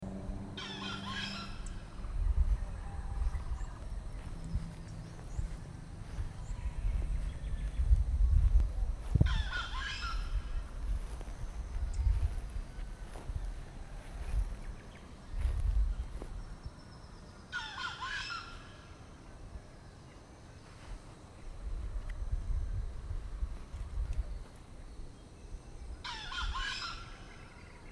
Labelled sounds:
Green Junglefowl (Gallus varius)
- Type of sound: call
- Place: Bali Botanical Gardens, Candikuning, Bali, Indonesia
- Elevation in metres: 1300
- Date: 2015-09-26 07:00
- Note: intervals shortened